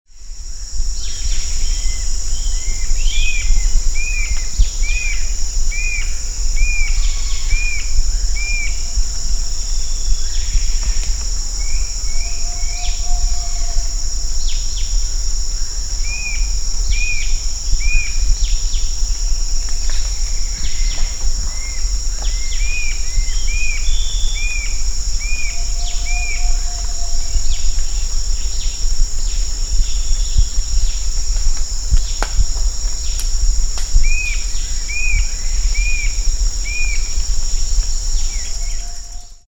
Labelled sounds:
Sclater's Antwren (Myrmotherula sclateri)
- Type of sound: song
- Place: Primavera Baja, Madre de Dios, Peru
- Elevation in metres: 250
- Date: 2008-03-17 11:00
- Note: presumed pair, one bird more distant